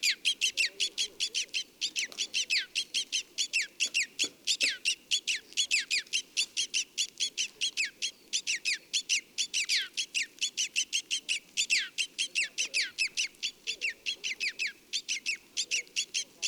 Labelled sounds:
Parrot Crossbill (Loxia pytyopsittacus)
- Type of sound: call